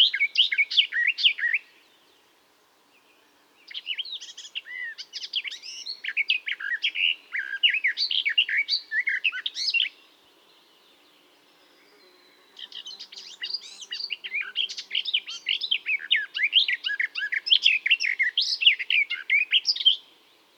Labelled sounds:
Garden Warbler (Sylvia borin)
- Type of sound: song